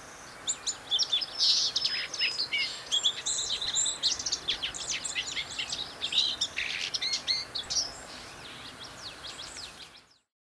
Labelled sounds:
Song Sparrow (Melospiza melodia)
- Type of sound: song